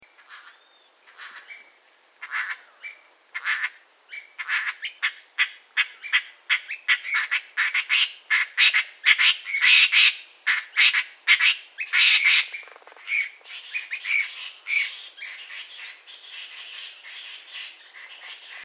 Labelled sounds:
Fasciated Wren (Campylorhynchus fasciatus)
- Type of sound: song
- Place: Bagua Chica, Amazonas, Peru
- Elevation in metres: 500
- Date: 2010-01-05 08:20